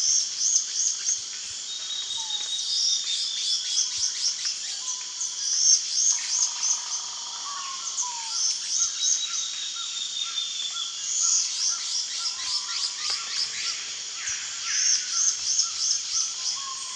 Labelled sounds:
White-eyed Stipplethroat (Epinecrophylla leucophthalma)